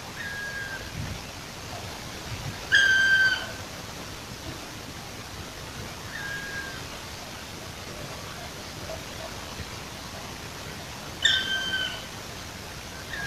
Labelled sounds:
Black Woodpecker (Dryocopus martius)
- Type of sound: call